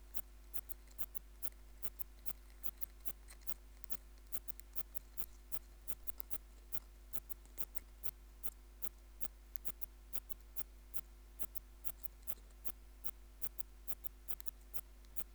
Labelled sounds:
Sickle-bearing Bush-cricket (Phaneroptera falcata)